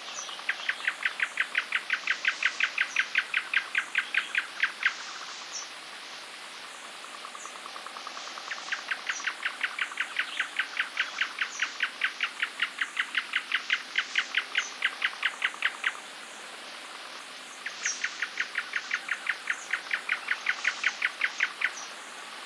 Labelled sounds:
Serra Antwren (Formicivora serrana)